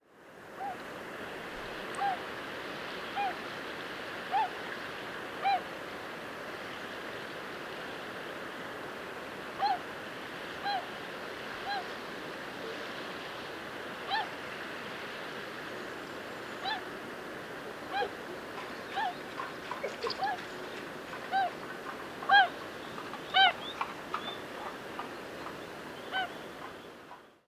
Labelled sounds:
Tundra Swan (Cygnus columbianus)
- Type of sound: flight call
- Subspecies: bewickii
- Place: Kabli Bird Observatory, Estonia
- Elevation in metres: 10
- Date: 2021-09-22 08:00